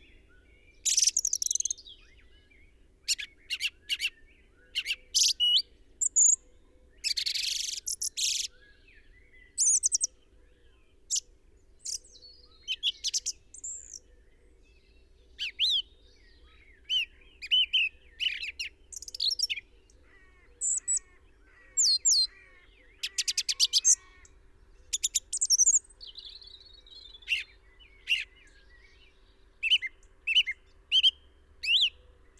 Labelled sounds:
Song Thrush (Turdus philomelos)
- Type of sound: song